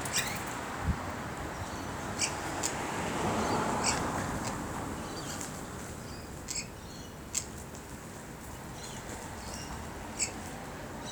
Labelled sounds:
Australian White Ibis (Threskiornis molucca)
- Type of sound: call